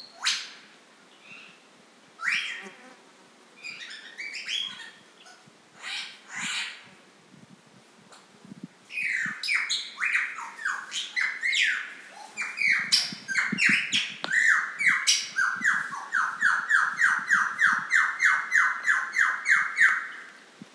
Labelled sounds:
Superb Lyrebird (Menura novaehollandiae)
- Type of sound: song